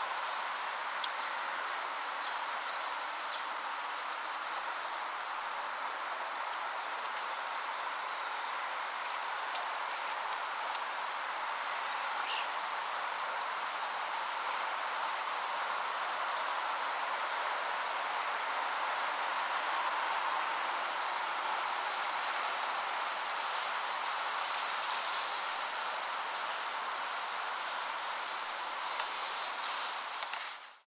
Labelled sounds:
Bohemian Waxwing (Bombycilla garrulus)
- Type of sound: flight call